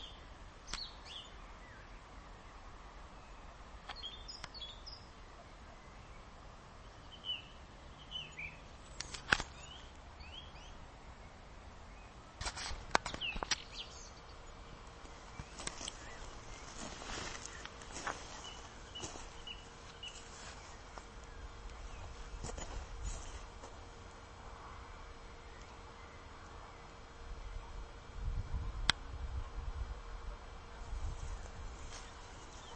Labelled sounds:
Song Thrush (Turdus philomelos)
- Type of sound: song
- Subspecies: philomelos
- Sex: male
- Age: adult
- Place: Gmina Kęty (near Kobiernice), Powiat bielski, Śląskie, Poland
- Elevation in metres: 280
- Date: 2021-05-06 18:25